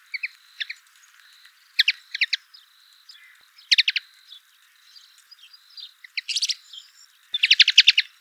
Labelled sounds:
Common Linnet (Linaria cannabina)
- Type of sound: call, flight call
- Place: Orbetello, Provincia di Grosseto, Toscana, Italy
- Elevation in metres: 0
- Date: 2019-04-10 19:00